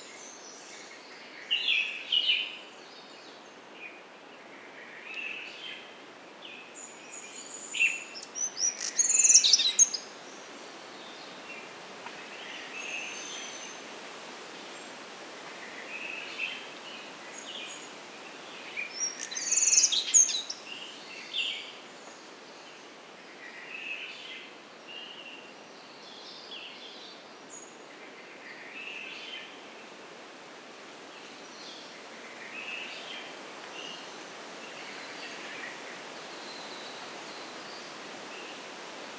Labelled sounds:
Reunion Stonechat (Saxicola tectes)
- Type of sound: song